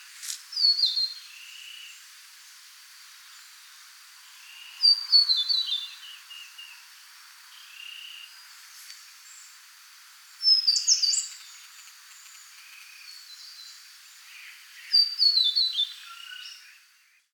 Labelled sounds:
Scarlet Myzomela (Myzomela sanguinolenta)
- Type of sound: song